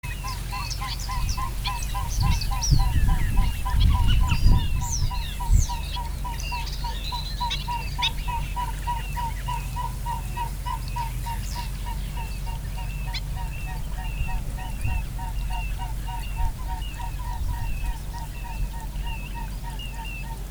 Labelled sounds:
Mute Swan (Cygnus olor)
- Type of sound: wingbeats
- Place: Kazaly District, Kyzylorda Province, Kazakhstan
- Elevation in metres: 90
- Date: 2014-05-16 05:00